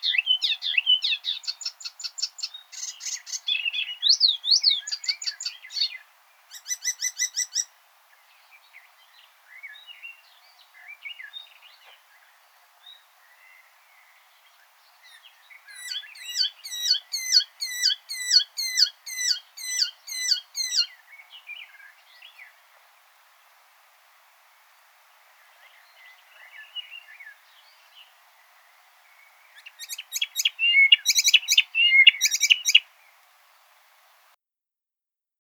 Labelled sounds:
Icterine Warbler (Hippolais icterina)
- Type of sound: song